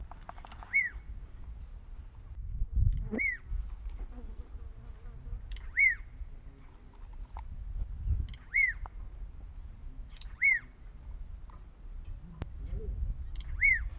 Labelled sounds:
Black-backed Puffback (Dryoscopus cubla)
- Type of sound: call
- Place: Manyoni, Singida, Tanzania
- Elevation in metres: 1400
- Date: 2014-07-13 12:50